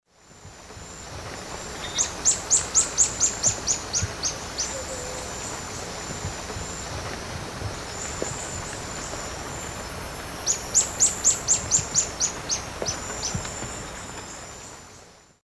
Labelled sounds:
Streaked Xenops (Xenops rutilans)
- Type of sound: song
- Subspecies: guayae
- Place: Manabí: "Tito Santos Biological Station", Ecuador
- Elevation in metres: 50
- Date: 2002-05-14 18:11